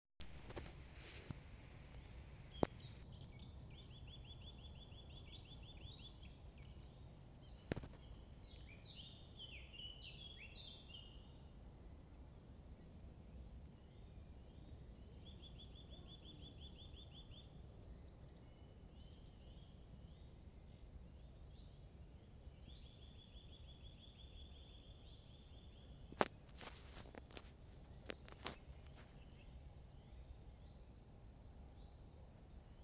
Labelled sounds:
Eurasian Nuthatch (Sitta europaea)
- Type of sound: call
- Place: Pisa (near Cascine Vecchie), Provincia di Pisa, Toscana, Italy
- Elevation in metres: 0
- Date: 2021-03-03 09:00